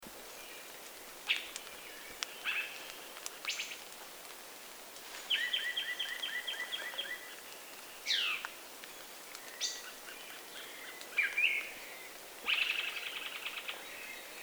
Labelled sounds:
Black Thrush (Turdus infuscatus)
- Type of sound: song
- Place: west of San Cristóbal de las Casas, Chiapas, Mexico
- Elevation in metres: 2600
- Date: 2015-03-15 18:09